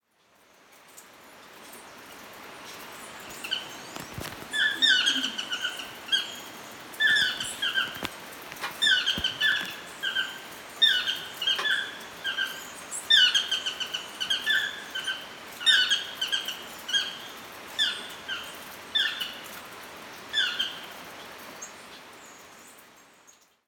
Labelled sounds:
Yellow-throated Toucan (Ramphastos ambiguus)
- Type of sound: song
- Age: adult
- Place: Arena Observatory Lodge, San Ramón, Alajuela Province, Costa Rica
- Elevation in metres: 750
- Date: 2021-11-21 6:07
- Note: Two birds sitting in their favorite singing tree